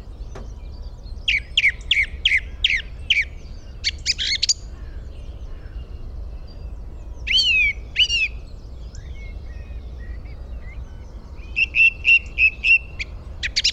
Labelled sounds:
Song Thrush (Turdus philomelos)
- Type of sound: song